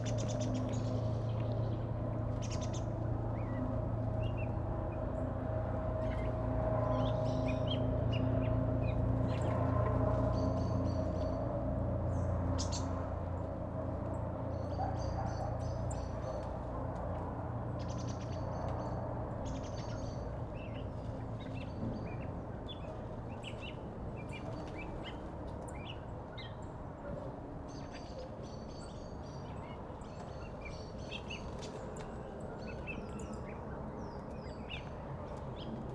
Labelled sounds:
Song Thrush (Turdus philomelos)
- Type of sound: alarm call
- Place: Mykolaiv, Mykolaivs'kyi district, L'vivs'ka oblast, Ukraine
- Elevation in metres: 280
- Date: 2023-09-14 07:00